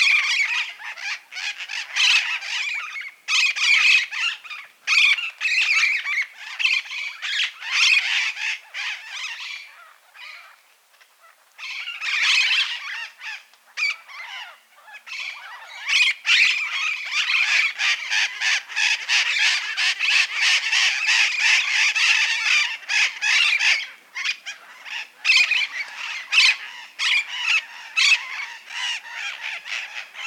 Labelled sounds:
Slender-billed Parakeet (Enicognathus leptorhynchus)